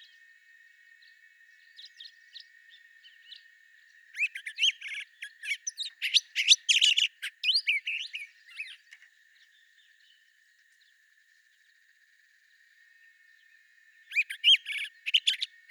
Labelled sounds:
Curve-billed Thrasher (Toxostoma curvirostre)
- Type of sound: song